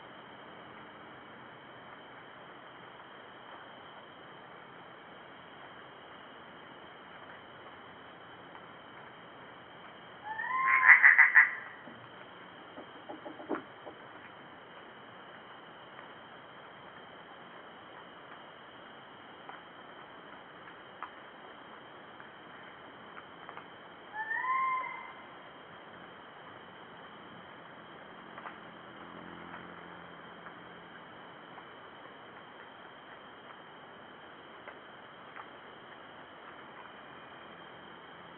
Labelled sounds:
Mottled Owl (Strix virgata)
- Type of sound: call